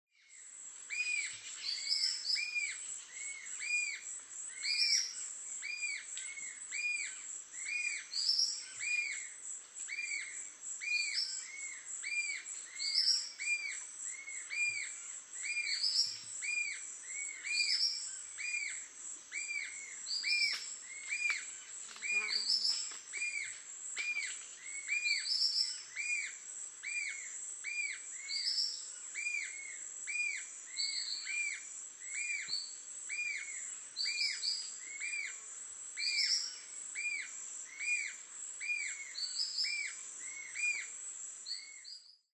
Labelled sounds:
Bronzy Jacamar (Galbula leucogastra)
- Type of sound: call
- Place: Flor de Inirida, Guainía, Colombia
- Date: 2021-11-19 16:30